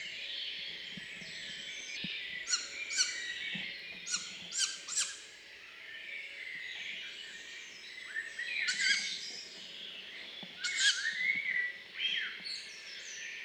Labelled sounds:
Tawny Owl (Strix aluco)
- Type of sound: begging call